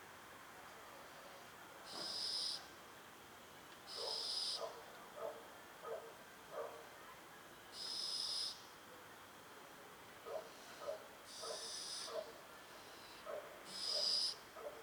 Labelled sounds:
Western Barn Owl (Tyto alba)